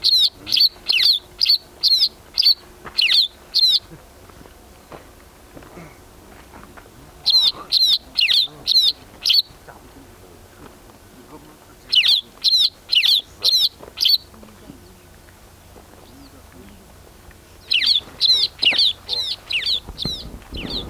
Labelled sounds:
Tibetan Snowfinch (Montifringilla henrici)
- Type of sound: song
- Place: Yushu, Qinghai, China
- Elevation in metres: 4500
- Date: 2013-06-09 11:00
- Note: Approximate location, birds seen in a pass at ca 4500 masl, en route Yushu to Nangqian